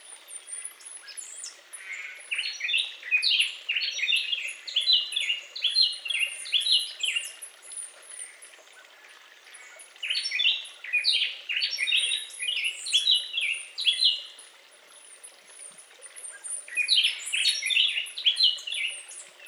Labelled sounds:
Grey-breasted Wood Wren (Henicorhina leucophrys)
- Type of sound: song